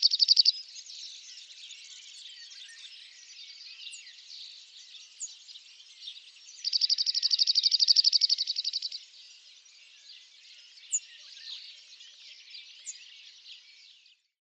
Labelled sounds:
Cirl Bunting (Emberiza cirlus)